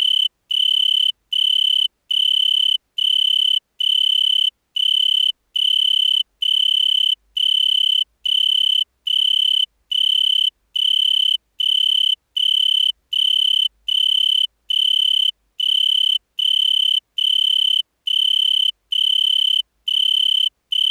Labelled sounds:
Tree Cricket (Oecanthus pellucens)
- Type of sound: calling song
- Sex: male
- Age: adult
- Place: Corsica, Verghia, La Vallee, France
- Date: 2006-08-21 21:23
- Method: studio recording
- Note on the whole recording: specimen A